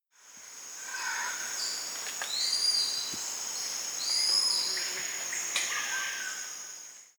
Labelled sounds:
Double-toothed Kite (Harpagus bidentatus)
- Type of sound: call
- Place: Roura, Montagne des Chevaux, French Guiana
- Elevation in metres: 110
- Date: 2020-01-01 10:30